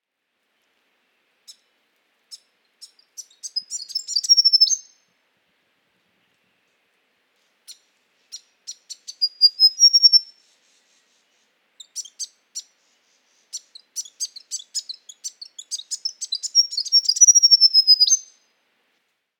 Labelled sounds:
Grey Fantail (Rhipidura albiscapa)
- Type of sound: song
- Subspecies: albiscapa
- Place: Meander, Tasmania, Australia
- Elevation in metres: 460
- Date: 2014-11-21 14:00